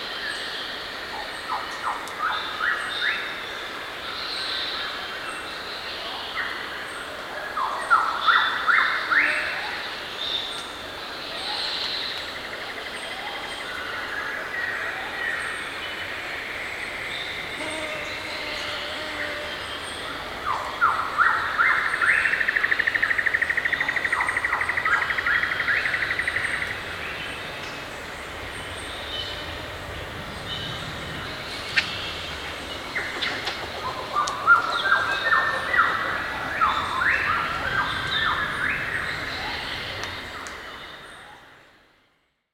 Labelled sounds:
Albert's Lyrebird (Menura alberti)
- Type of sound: song